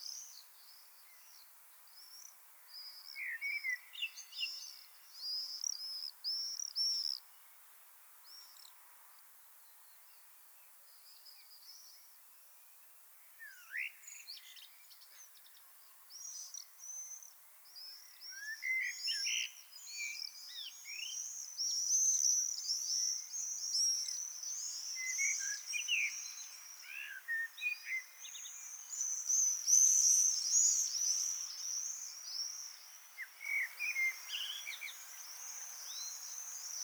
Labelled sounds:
Common Swift (Apus apus)
- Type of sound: flight call